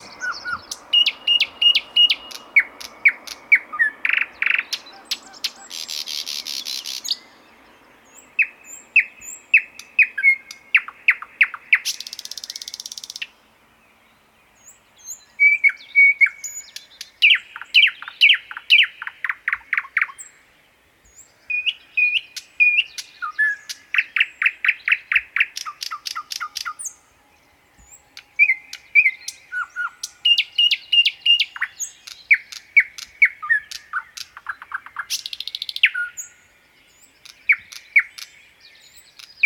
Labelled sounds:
Thrush Nightingale (Luscinia luscinia)
- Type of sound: song
- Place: Mereranna (near Kudjape), Saaremaa Parish, Saare maakond, Estonia
- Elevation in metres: 10
- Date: 2020-05-10 04:09
- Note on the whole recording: Loud, beautiful and alone somewhere in the top of the tree